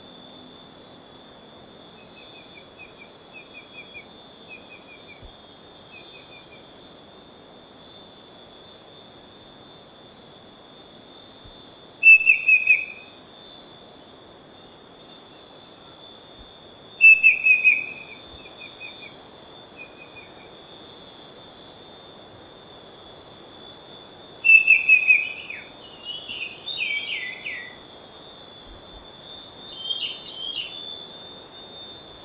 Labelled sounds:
Banded Bay Cuckoo (Cacomantis sonneratii)
- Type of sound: song